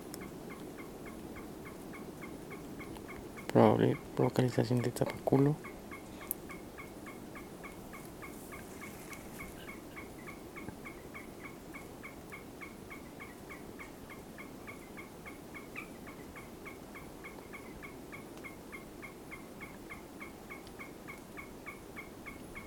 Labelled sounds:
Long-tailed Tapaculo (Scytalopus micropterus)
- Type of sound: call